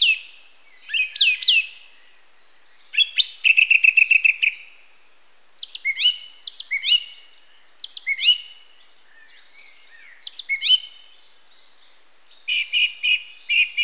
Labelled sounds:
Song Thrush (Turdus philomelos)
- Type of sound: song